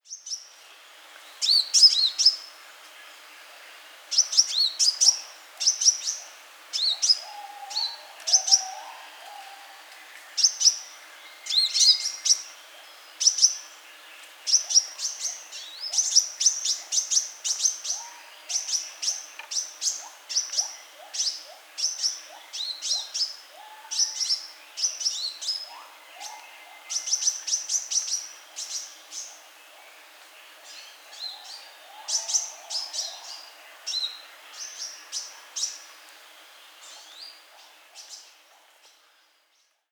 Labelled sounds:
Ruby-cheeked Sunbird (Chalcoparia singalensis)
- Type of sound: alarm call, call
- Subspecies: interposita
- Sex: female, male
- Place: Khlong Mon Substation, Khlong Saeng Wildlife Sanctuary, Suratthani Province, Thailand
- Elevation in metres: 100
- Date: 2016-03-13 07:55
- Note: Male and female seen. Response to playback of Ashy Drongo at end of point count